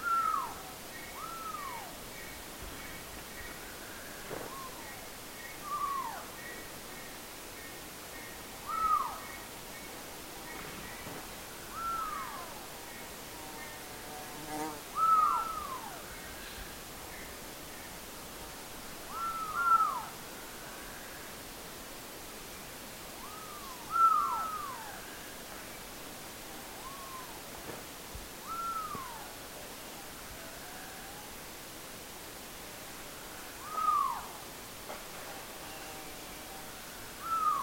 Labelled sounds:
Bar-tailed Trogon (Apaloderma vittatum)
- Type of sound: call